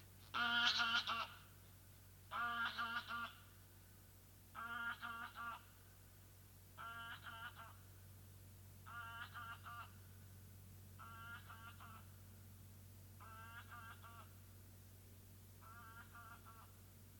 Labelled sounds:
Greylag Goose (Anser anser)
- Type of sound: flight call